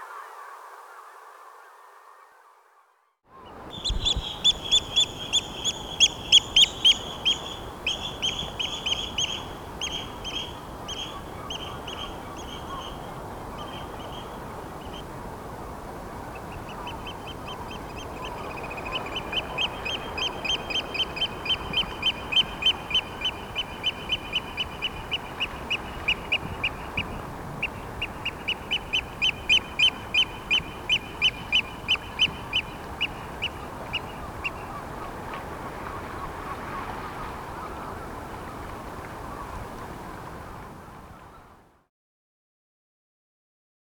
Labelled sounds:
Eurasian Oystercatcher (Haematopus ostralegus)
- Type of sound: call